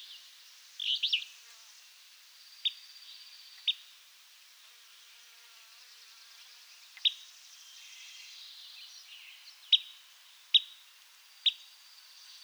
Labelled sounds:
Alder Flycatcher (Empidonax alnorum)